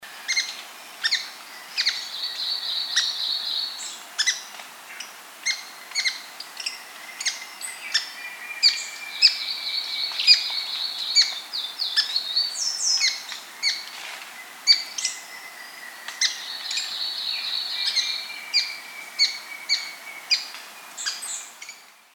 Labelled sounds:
Oustalet's Tyrannulet (Phylloscartes oustaleti)
- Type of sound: call, song
- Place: Brazil Boraceia Biological Station, SP state, Brazil
- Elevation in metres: 825
- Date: 2000-04-06 06:56